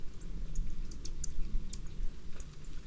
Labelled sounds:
Bay-chested Warbling Finch (Castanozoster thoracicus)
- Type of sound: call
- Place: Parque Estadual dos Três Picos, Nova Friburgo, RJ, Brazil
- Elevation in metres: 1300
- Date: 2018-06-30 07:00